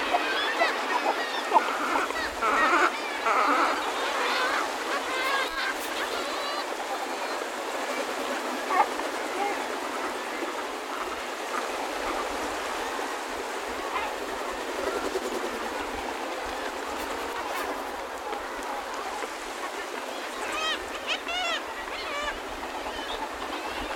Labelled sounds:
European Shag (Gulosus aristotelis)
- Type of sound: call